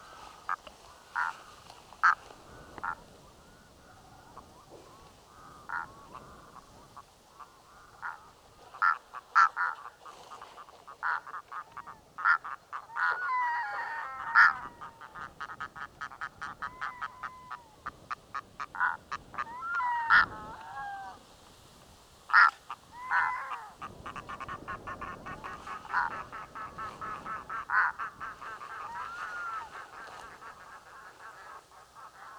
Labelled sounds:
Red-throated Loon (Gavia stellata)